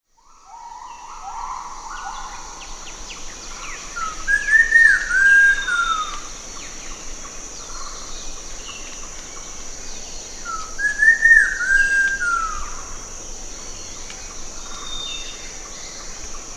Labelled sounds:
Black-throated Wren-Babbler (Turdinus atrigularis)
- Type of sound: song
- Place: Danum Valley, Sabah, Borneo, Malaysia
- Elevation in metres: 300